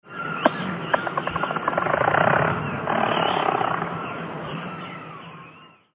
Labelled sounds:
Blue-throated Piping Guan (Pipile cumanensis)
- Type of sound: song
- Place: Pousada Pixaim, Transpantaneira, Brazil
- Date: 1995-10-16